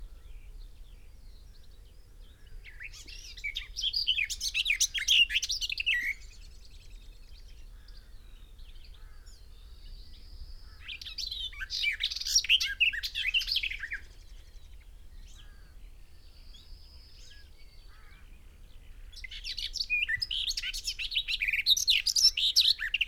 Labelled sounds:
Garden Warbler (Sylvia borin)
- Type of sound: song
- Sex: male
- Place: Ryedale District (near Helperthorpe), North Yorkshire, England, United Kingdom
- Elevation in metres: 80
- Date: 2013-05-22 07:26